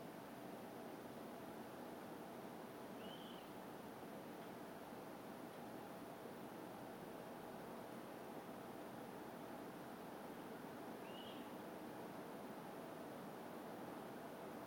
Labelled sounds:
Water Rail (Rallus aquaticus)
- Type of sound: nocturnal flight call
- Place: Reims, Marne, Grand Est, France
- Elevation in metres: 100
- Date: 2020-04-24 01:30